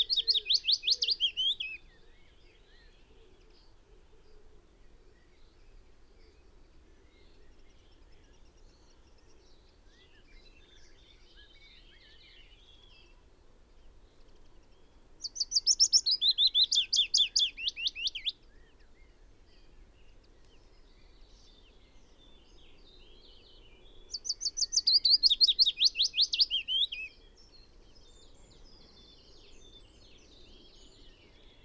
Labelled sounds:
Willow Warbler (Phylloscopus trochilus)
- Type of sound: song